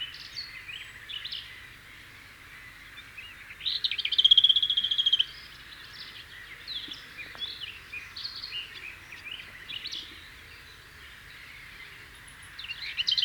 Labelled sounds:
Lesser Whitethroat (Curruca curruca)
- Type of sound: song